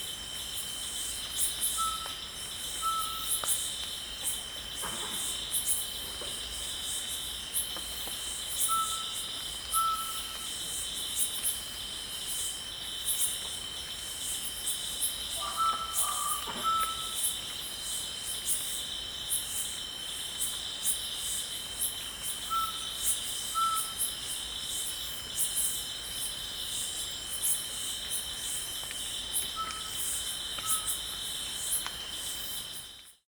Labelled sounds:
Mountain Scops Owl (Otus spilocephalus)
- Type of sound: song